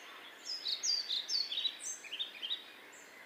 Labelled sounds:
European Pied Flycatcher (Ficedula hypoleuca)
- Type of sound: song
- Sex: male
- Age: adult
- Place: Henningsdorfer Wiesen, Oberhavel (near Hennigsdorf), Brandenburg, Germany
- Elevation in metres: 30
- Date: 2022-05-15 07:00